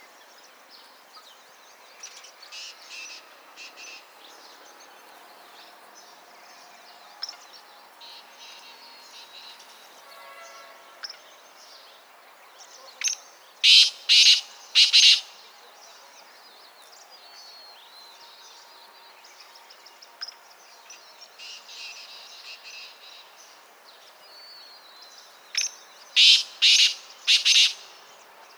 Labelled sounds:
Black Francolin (Francolinus francolinus)
- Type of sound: song